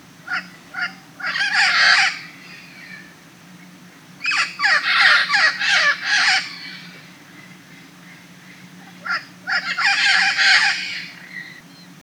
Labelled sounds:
Red-crowned Amazon (Amazona viridigenalis)
- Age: adult
- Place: Reserva Ecológica Santa Gertrudis, Vega de Alatorre, Veracruz, Mexico
- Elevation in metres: 500
- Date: 2022-11-27 10:30